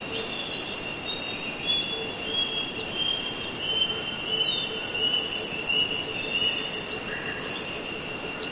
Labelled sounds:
Sabine's Puffback (Dryoscopus sabini)
- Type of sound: song
- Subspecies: sabini
- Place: Kakum National Park, Ghana
- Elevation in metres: 170
- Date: 2010-03-10 09:00
- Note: An old mystery of mine that came to mind when Rich Hoyer loaded the first one up here. I photographed a bird very shortly after I made this recording so it could have been the same bird. Sounds similar to recordings in the Macauly Library 87100